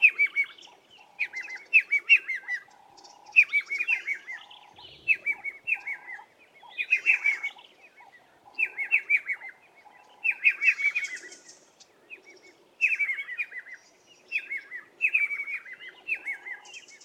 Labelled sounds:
Red-faced Mousebird (Urocolius indicus)
- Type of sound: song
- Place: Makana Local Municipality (near Glen Ambrose), Western District, Eastern Cape, South Africa
- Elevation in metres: 400
- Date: 2021-07-04 08:00